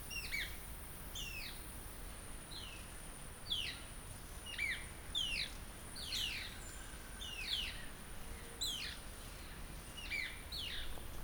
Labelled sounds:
Golden-collared Manakin (Manacus vitellinus)
- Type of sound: song